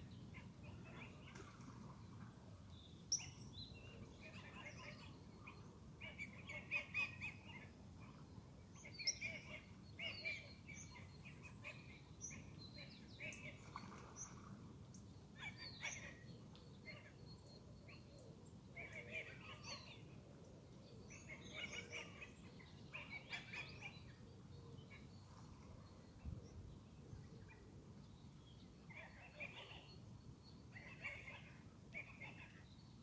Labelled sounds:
Common Pochard (Aythya ferina)